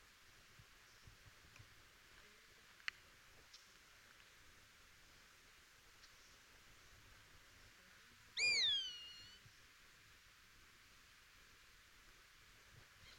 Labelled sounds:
Grey Hawk (Buteo plagiatus)
- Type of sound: call